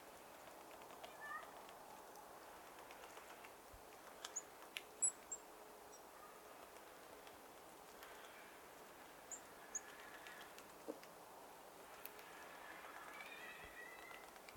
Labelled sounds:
Willow Tit (Poecile montanus)